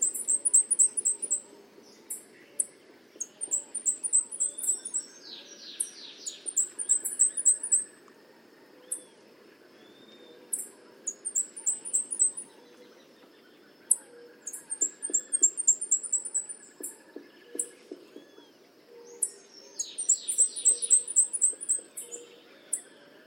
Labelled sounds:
Sao Francisco Sparrow (Arremon franciscanus)